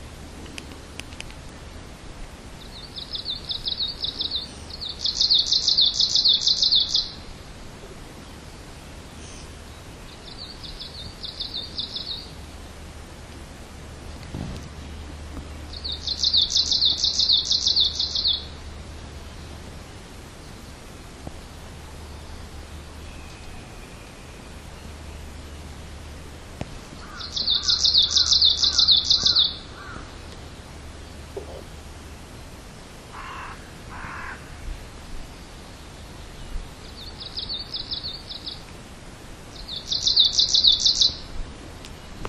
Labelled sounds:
Kamchatka Leaf Warbler (Phylloscopus examinandus)
- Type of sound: song